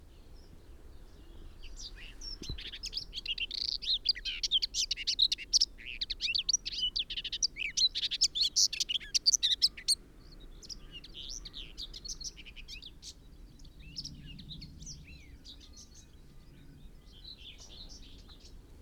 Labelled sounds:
Common Whitethroat (Curruca communis)
- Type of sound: song
- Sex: male
- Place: Ryedale District (near Helperthorpe), North Yorkshire, England, United Kingdom
- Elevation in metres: 80
- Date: 2014-05-07 07:28